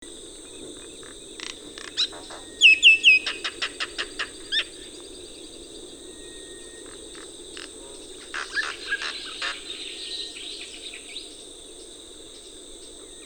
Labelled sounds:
Common Myna (Acridotheres tristis)
- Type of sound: song
- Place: Vohibinany, Toamasina, Madagascar
- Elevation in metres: 30
- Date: 2010-11-25 07:00